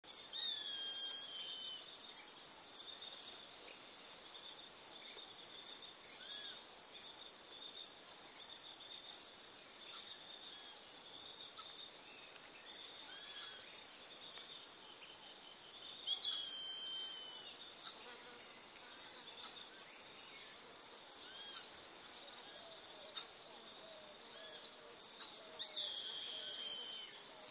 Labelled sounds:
Grey Hawk (Buteo plagiatus)
- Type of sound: call
- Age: juvenile
- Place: Col. Santa Monica, San Pedro Sula, Cortés, Honduras
- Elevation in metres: 80
- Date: 2015-07-05 07:30